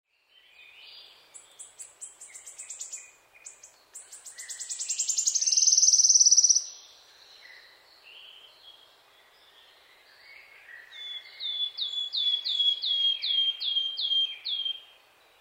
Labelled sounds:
Wood Warbler (Phylloscopus sibilatrix)
- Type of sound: song
- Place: Gmina Dzierzgowo (near Szumsk), mławski, mazowieckie, Poland
- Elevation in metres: 170
- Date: 2016-05-13 08:00